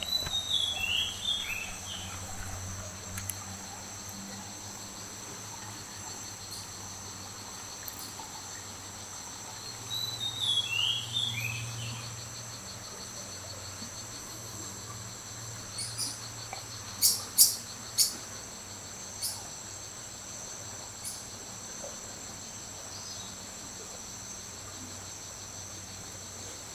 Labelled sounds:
Blue-black Grosbeak (Cyanoloxia cyanoides)
- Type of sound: song
- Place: La Selva Biological Station, Costa Rica
- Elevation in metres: 50
- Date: 2018-03-13 07:30